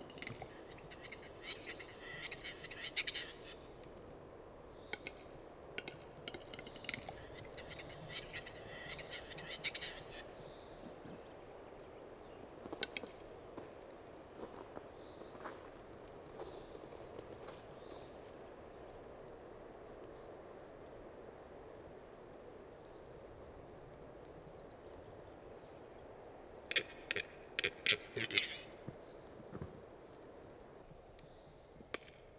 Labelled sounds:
Western Capercaillie (Tetrao urogallus)
- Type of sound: song